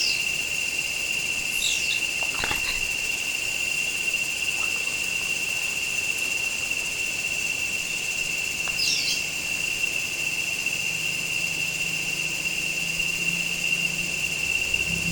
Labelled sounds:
Orange-collared Manakin (Manacus aurantiacus)
- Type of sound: call
- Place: Los Cusingos, Alexander Skutch Farm, Costa Rica
- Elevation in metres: 700
- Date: 2019-03-08 11:00